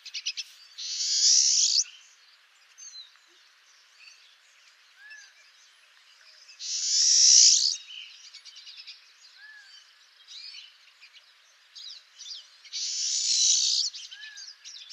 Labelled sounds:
Pine Siskin (Spinus pinus)